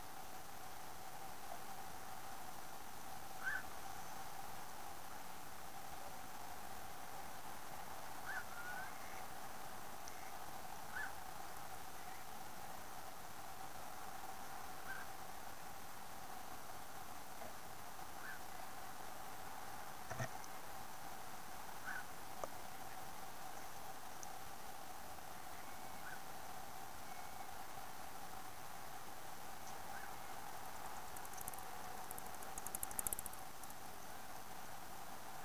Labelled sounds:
Black-crowned Night Heron (Nycticorax nycticorax)